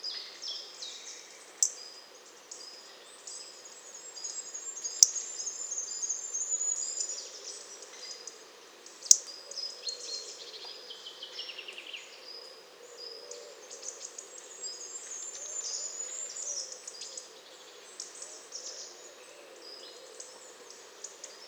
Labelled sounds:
European Robin (Erithacus rubecula)
- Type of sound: call
- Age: juvenile
- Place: Gambaiseuil, Yvelines, Île-de-France, France
- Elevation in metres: 150
- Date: 2020-07-19 07:00